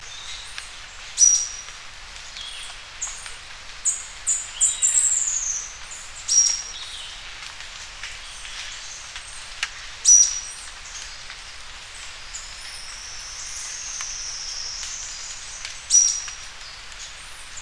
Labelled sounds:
Rufous-breasted Flycatcher (Leptopogon rufipectus)
- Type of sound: call
- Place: San Isidro lodge, Napo, Ecuador
- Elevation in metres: 1800
- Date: 2006-02-20 11:00
- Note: ID certainty 100%. (Archiv. tape 193 side B track 42 seq. B)